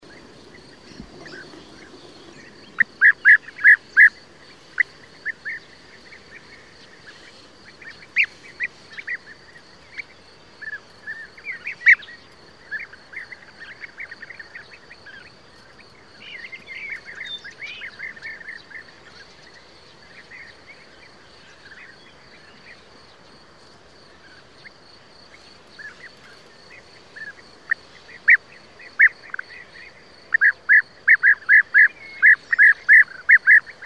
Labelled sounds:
European Bee-eater (Merops apiaster)
- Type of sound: call
- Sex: female
- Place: Albertirsa, Ceglédi, Pest County, Hungary
- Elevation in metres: 150
- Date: 2015-05-21 09:00